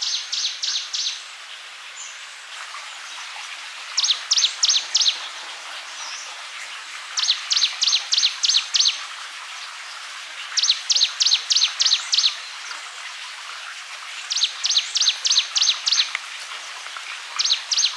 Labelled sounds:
Rufescent Prinia (Prinia rufescens)